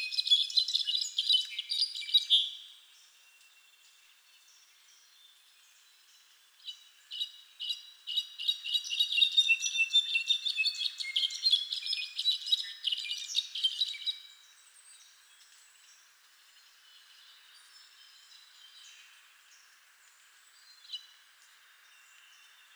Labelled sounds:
Brown-backed Solitaire (Myadestes occidentalis)
- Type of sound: song